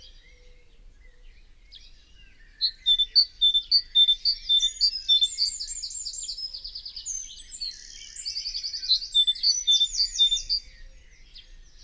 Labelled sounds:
Great Tit (Parus major)
- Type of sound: song
- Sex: male
- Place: Ryedale District (near Helperthorpe), North Yorkshire, England, United Kingdom
- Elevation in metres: 80
- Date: 2013-05-19 06:10